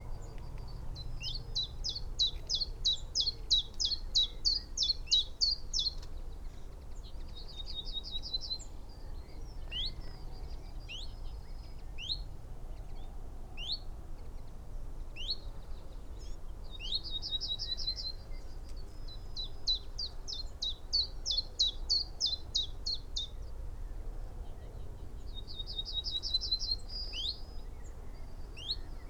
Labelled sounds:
Common Chiffchaff (Phylloscopus collybita)
- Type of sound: call, song
- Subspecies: collybita
- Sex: female, male
- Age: adult, juvenile, nestling
- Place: Ryedale District (near Helperthorpe), North Yorkshire, England, United Kingdom
- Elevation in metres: 80
- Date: 2022-07-19 06:52
- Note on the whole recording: Chiffchaff song ... call ... xlr SASS on tripod to Zoom H5 ... not edited ... background noise ... recorded in proximity to nest ... male song ... female calling while making food trips to nest ... the fledgling(s) ..? can be heard ... 12:40 they leave the nest